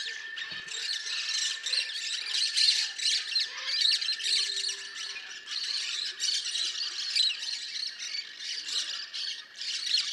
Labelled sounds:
Cliff Parakeet (Myiopsitta luchsi)
- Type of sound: call